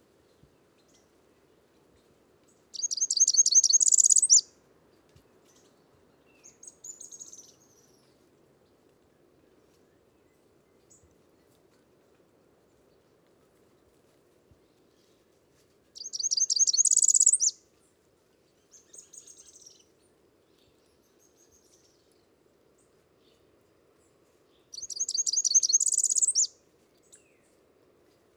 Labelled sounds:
Tropical Parula (Setophaga pitiayumi)
- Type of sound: song